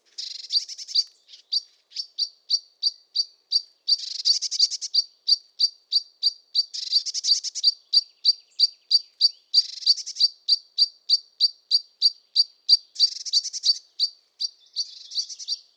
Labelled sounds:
European Pied Flycatcher (Ficedula hypoleuca)